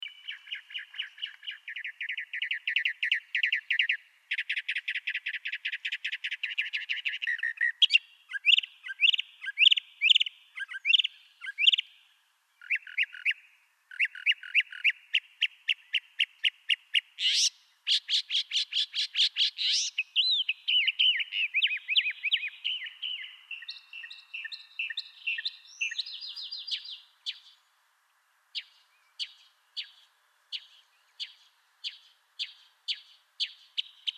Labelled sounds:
Northern Mockingbird (Mimus polyglottos)
- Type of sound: song
- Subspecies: polyglottos
- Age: adult
- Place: Lower Eagle Creek, Greenlee County, Arizona, United States
- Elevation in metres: 1400
- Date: 2020-05-29 07:53
- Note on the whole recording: changed perches many times, primarily interior perches in pinyon pines; real birds potentially audible in the background included White-winged and Mourning Doves, Bewick's Wren, Ash-throated Flycatcher; imitations included Woodhouse's Scrub-Jay, Loggerhead Shrike, Rock Wren, Cassin's Kingbird, (? Crissal Thrasher), Ash-throated Flycatcher, Curve-billed Thrasher (palmeri); mine machinery to be partly filtered